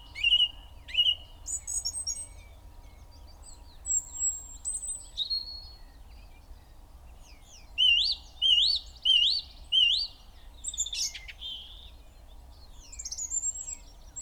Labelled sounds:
Song Thrush (Turdus philomelos)
- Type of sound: song